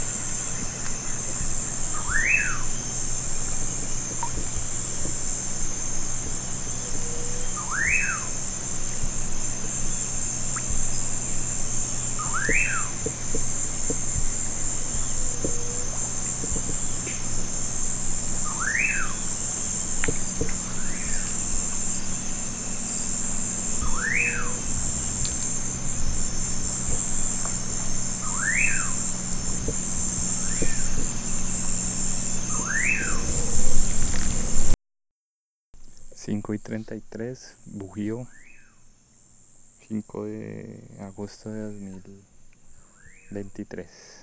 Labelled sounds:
Pauraque (Nyctidromus albicollis)
- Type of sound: song
- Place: Tolú, Sucre, Colombia
- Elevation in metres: 10
- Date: 2023-08-05 05:30